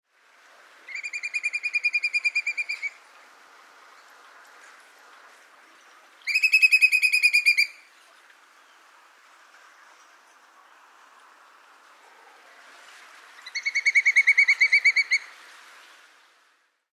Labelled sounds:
Eurasian Whimbrel (Numenius phaeopus)
- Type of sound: call
- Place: Buitenhaven Scheveningen, Den Haag, ZH, Netherlands
- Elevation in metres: 1
- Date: 2012-08-23 20:15
- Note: Low flying. Second call almost overhead. Landed on southern breakwater. [52.102, 4.254]